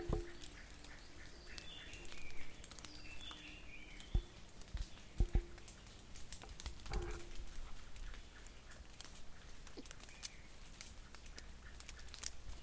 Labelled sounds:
Blackish Tapaculo (Scytalopus latrans)
- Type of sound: song
- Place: Santa Rosa de Osos, Antioquia, Colombia
- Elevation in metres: 2700
- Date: 2016-04-14 06:00
- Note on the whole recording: the same individual than in the recording XC330092